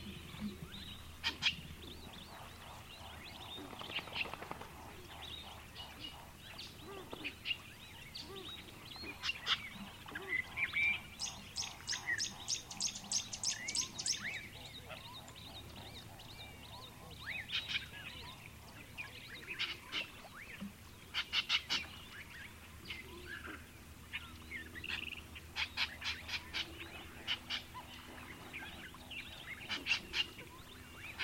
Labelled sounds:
Lesser Swamp Warbler (Acrocephalus gracilirostris)
- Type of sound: call
- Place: Port Alfred, Western District, Eastern Cape, South Africa
- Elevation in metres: 0
- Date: 2016-06-12 09:00
- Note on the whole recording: Several birds seen calling while moving through a large reed bed